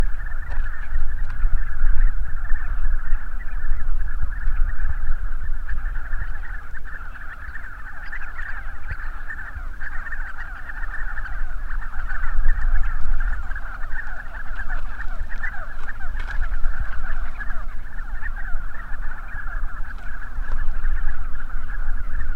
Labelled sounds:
Spotted Sandgrouse (Pterocles senegallus)
- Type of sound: flight call
- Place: Al Mazynah, Dhofar Governorate, Oman
- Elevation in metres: 500
- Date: 2019-02-18 9:30